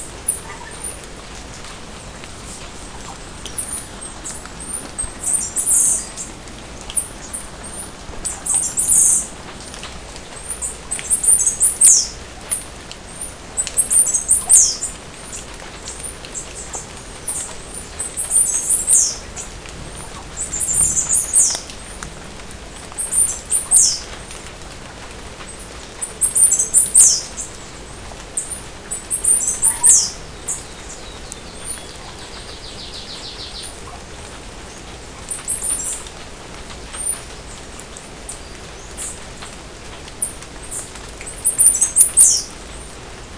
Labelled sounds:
Black-headed Brushfinch (Arremon atricapillus)
- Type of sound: song
- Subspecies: atricapillus
- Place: El Descanso, km55, Valle de Anchicaya, Colombia
- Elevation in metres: 1300
- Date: 2019-04-01 10:00
- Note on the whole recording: 100% identification, two of them foraging in understorey, then they came to banana feeders